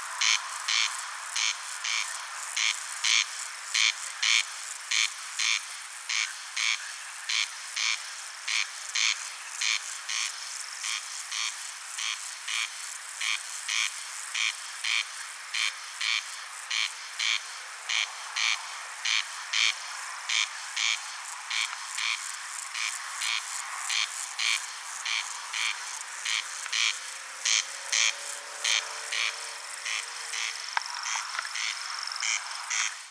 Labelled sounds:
Corn Crake (Crex crex)
- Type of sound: song